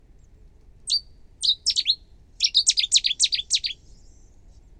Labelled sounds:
Cetti's Warbler (Cettia cetti)
- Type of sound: song
- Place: Camargue, France
- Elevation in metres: 0
- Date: 2019-04-27 12:42
- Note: SNR 63dB(ISO/ITU)